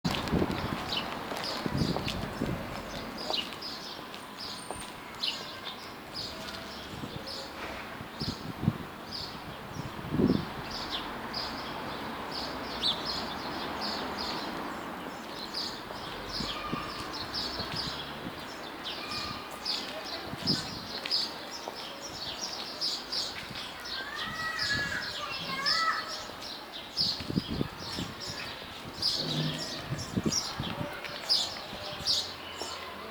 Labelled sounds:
House Sparrow (Passer domesticus)
- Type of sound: call
- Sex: female, male
- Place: san josé de la rinconada, sevilla, andalucía, Spain
- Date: 2014-04-16
- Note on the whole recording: A group in a school. Recorded with a movile for my friend Diana Valiente. Un grupo de gorriones en el patio de una escuela grabado por mi amiga Diana Valiente con su móvil